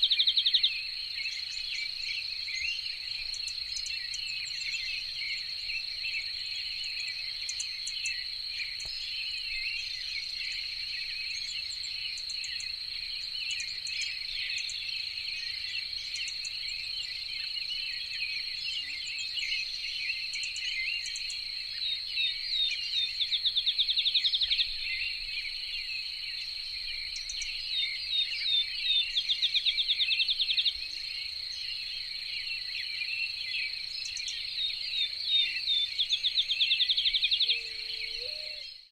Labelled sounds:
Field Sparrow (Spizella pusilla)
- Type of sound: song